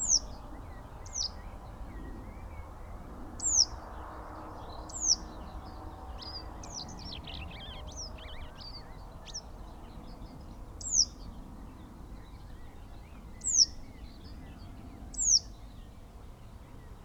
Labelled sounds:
Western Yellow Wagtail (Motacilla flava)